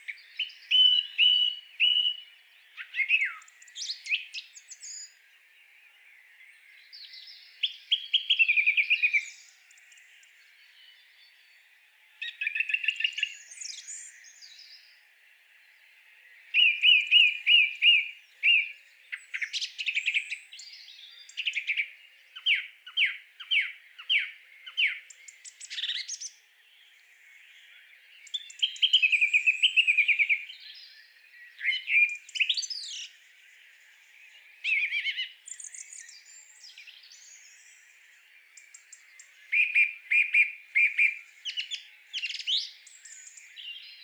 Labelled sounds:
Song Thrush (Turdus philomelos)
- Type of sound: song